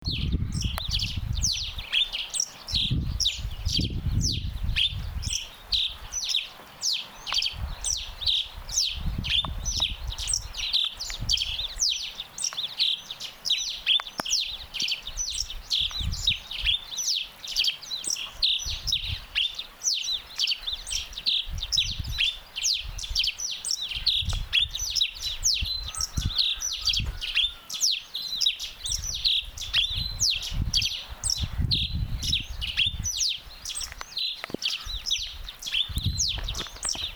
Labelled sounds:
Cape Sparrow (Passer melanurus)
- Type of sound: call
- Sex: male
- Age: adult
- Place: Philippolis town area, Free State, South Africa
- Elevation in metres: 1400
- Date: 2021-12-21 05:00